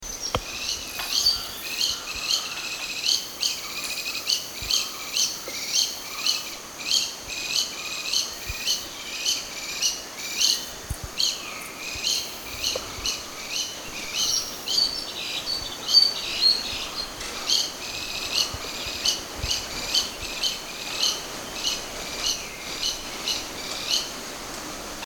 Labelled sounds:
Rufous Babbler (Argya subrufa)
- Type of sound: call
- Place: Top Slip, Indira Gandhi National Park, Coimbatore, Tamil Nadu, India
- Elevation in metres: 751
- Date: 2010-01-19